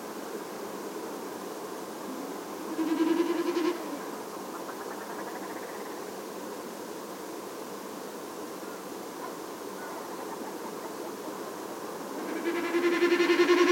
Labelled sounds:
Common Snipe (Gallinago gallinago)